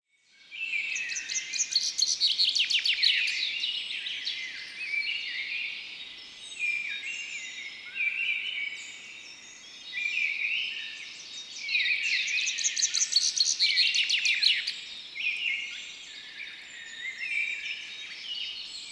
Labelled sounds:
Common Chaffinch (Fringilla coelebs)
- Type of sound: song
- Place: Osii, Irshavs'kyi district, Zakarpattia Oblast, Ukraine
- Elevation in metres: 950
- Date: 2023-05-02 05:40